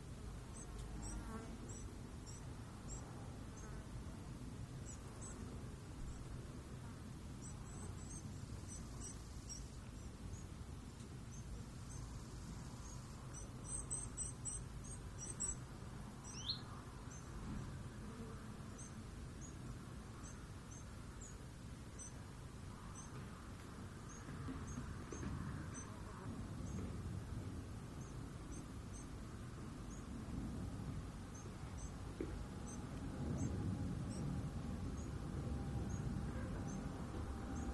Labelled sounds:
Common Chiffchaff (Phylloscopus collybita)